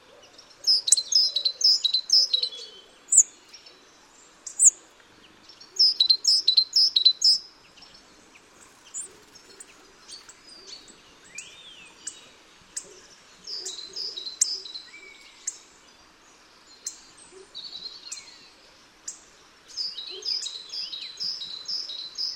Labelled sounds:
Great Tit (Parus major)
- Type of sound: song